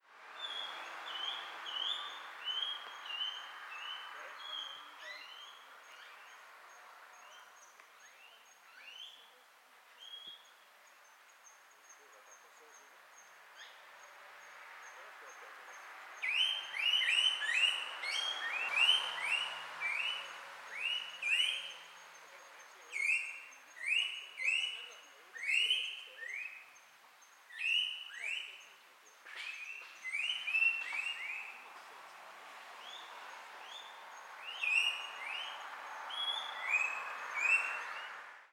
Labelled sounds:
Seychelles Black Parrot (Coracopsis barklyi)
- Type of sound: call
- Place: Vallee de Mai, Seychelles
- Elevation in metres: 180
- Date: 2019-10-22 15:00
- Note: Two birds calling loudly from canopy of tall trees along road a little below visitor centre at Vallee de Mai. Only two birds visible but 3 or 4 others distant and later seen briefly in flight. Lots of noisy traffic on this very busy road, so excerpts cut out as required to remove noise of passing cars